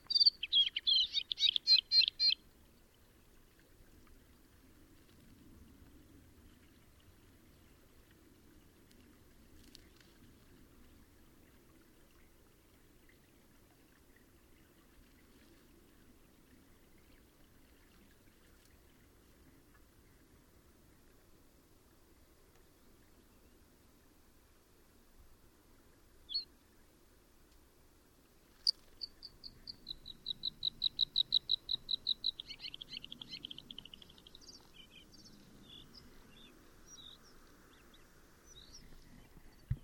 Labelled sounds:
Bluethroat (Luscinia svecica)
- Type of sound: song